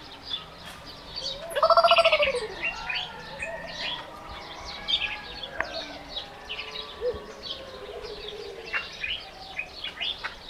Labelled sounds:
Mourning Collared Dove (Streptopelia decipiens)